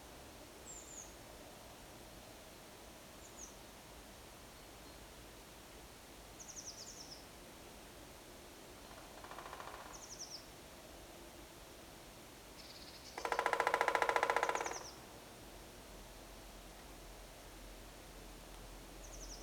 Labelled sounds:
Eurasian Three-toed Woodpecker (Picoides tridactylus)
- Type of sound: drumming